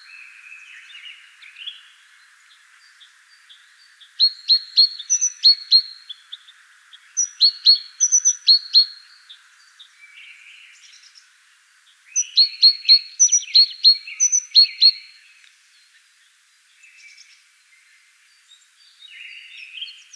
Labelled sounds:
Great Tit (Parus major)
- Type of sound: call